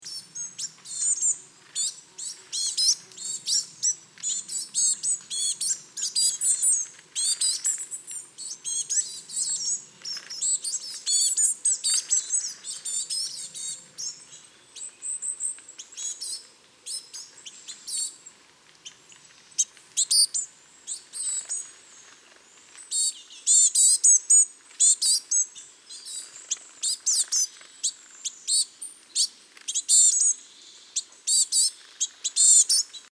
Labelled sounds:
Coal Tit (Periparus ater)
- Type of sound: call
- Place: Ebersberg (near Anzing), Upper Bavaria, Bavaria, Germany
- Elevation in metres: 500
- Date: 2014-07-27 08:00